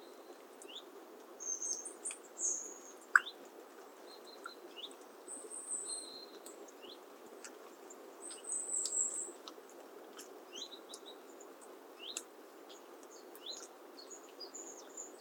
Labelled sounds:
Common Firecrest (Regulus ignicapilla)
- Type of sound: begging call, call
- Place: Augsburg, Siebentischwald, east of past Behringer Hof, Germany
- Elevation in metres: 500
- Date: 2017-07-23 07:00